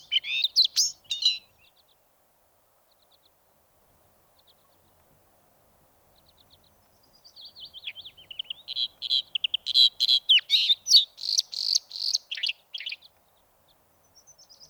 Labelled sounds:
Bluethroat (Luscinia svecica)
- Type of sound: song